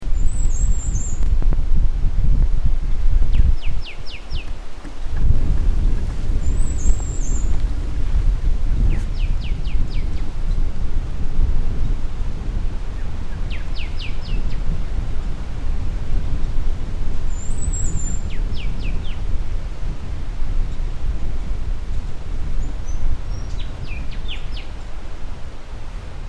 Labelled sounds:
Yellow-breasted Warbler (Phylloscopus montis)
- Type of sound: song
- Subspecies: montis
- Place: Mount Kinabalu, Jalan Kinabalu, Sabah, Malaysia
- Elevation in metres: 1800
- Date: 2016-01-27 08:30